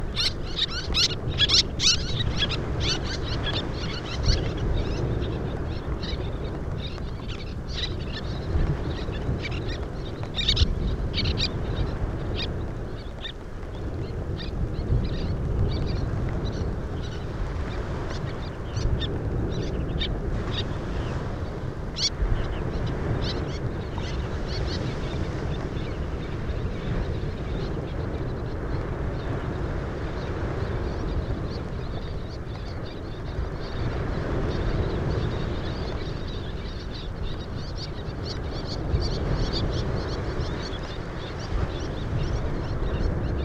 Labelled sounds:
Little Tern (Sternula albifrons)
- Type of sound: call
- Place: Ireland (near Kilcoole), Wicklow, County Wicklow, Ireland
- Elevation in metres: 30
- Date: 2021-05-05 17:00
- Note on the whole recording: With rain